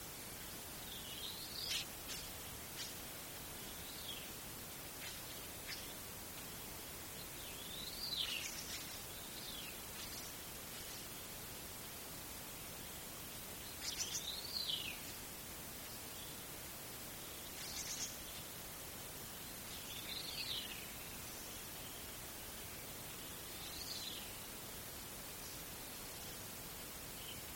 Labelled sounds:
Sunda Bush Warbler (Horornis vulcanius)
- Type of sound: song
- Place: Mount Kerinci, West Sumatra, Sumatra, Indonesia
- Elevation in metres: 2100
- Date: 2015-02-24 11:00